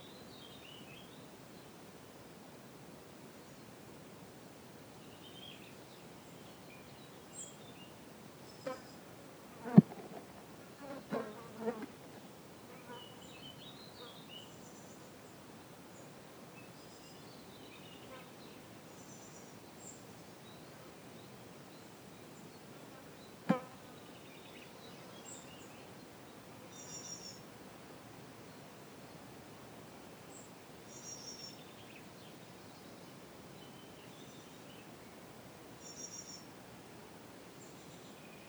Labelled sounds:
Great Tit (Parus major)
- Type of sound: begging call